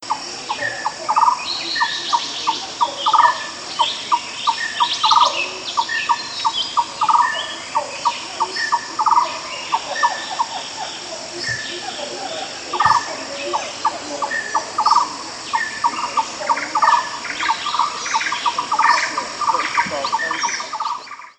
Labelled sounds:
Yellow-crowned Barbet (Psilopogon henricii)
- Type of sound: song
- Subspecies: henricii
- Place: Bentong, Bentong, Pahang, Malaysia
- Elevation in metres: 900
- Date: 2019-07-26 10:00